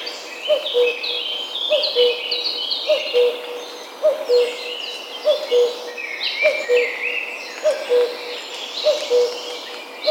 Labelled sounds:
Common Cuckoo (Cuculus canorus)
- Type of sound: song